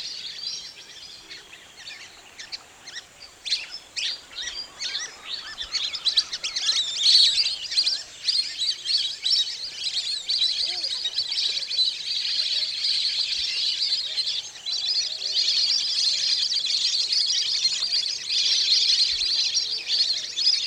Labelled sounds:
Lesser Whistling Duck (Dendrocygna javanica)
- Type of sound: call